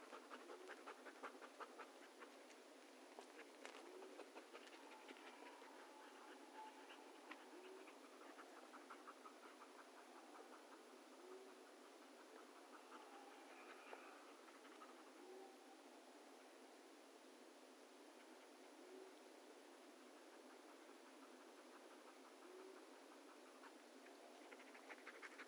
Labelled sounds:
Long-eared Owl (Asio otus)
- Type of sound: song
- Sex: male
- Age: adult
- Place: Segarra (near Sant Guim de Freixenet), Lleida, Catalunya, Spain
- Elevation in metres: 700
- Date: 2020-01-11 19:56
- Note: Amplified recording that has been equalized (-105dB) below 250 Hz